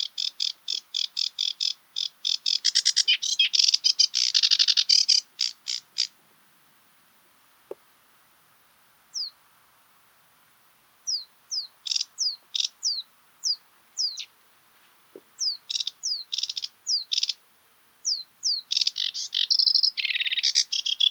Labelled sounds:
Sedge Warbler (Acrocephalus schoenobaenus)
- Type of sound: song